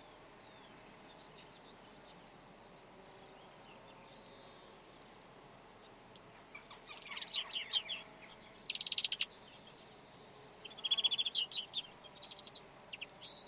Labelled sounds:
Red-backed Shrike (Lanius collurio)